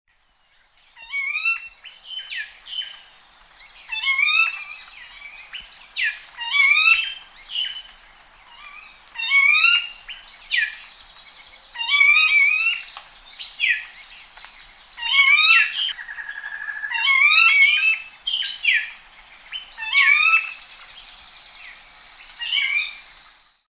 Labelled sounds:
Spectacled Thrush (Turdus nudigenis)
- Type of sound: call
- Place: Guataparo area, Carabobo, Venezuela
- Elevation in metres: 500
- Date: 1995-05-27 08:00
- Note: ID certainty 100%. (Archiv. tape 18 side A track 13 seq. A)